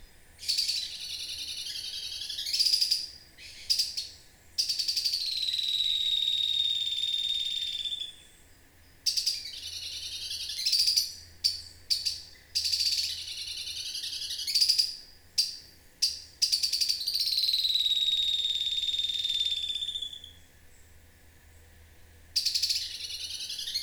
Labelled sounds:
Rufous-breasted Leaftosser (Sclerurus scansor)
- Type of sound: song